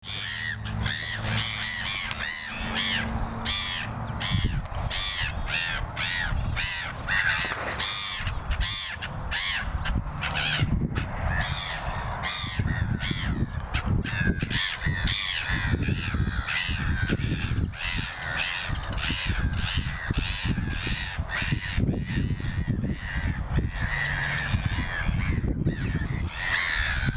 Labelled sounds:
Grey-headed Gull (Chroicocephalus cirrocephalus)
- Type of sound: call
- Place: Rooidam, Ferreria road, Free State, South Africa
- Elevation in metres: 1400
- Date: 2022-09-22 09:30